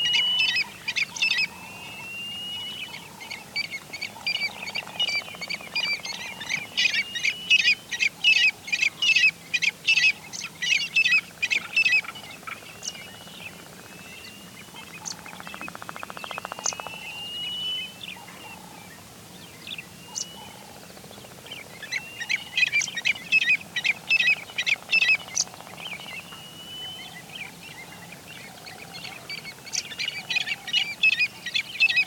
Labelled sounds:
Orange River Francolin (Scleroptila gutturalis)
- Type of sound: song